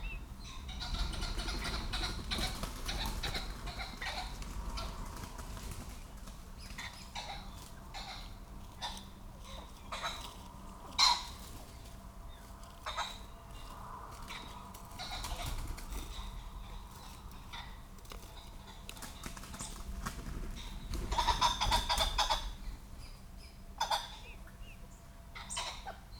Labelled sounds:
Common Pheasant (Phasianus colchicus)